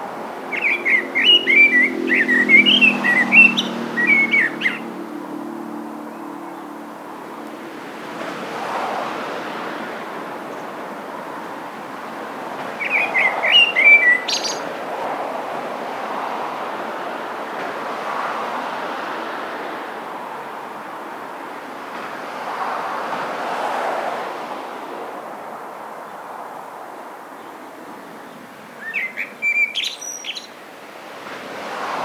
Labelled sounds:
Common Blackbird (Turdus merula)
- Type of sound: song